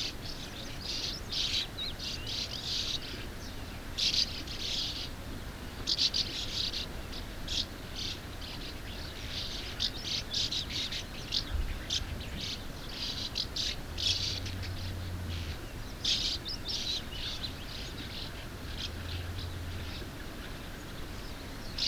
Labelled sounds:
Sand Martin (Riparia riparia)